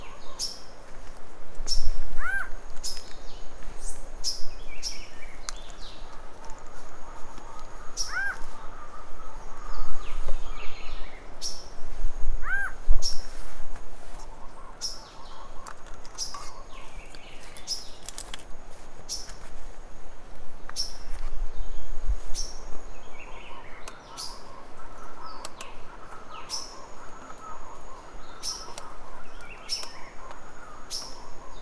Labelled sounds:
Silver-beaked Tanager (Ramphocelus carbo)
- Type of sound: call
- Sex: male
- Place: Bosque El Algarrobo, Vereda San Pedro, Tamara, Casanare, Colombia
- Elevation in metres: 560
- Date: 2015-03-22 10:25
- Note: ID accurancy: 100%. Habitat: Bosque secundario al lado de caño. Distance to mic: 10 m. Tascam DR-100MKII, internal mic. Reference: 150321_2120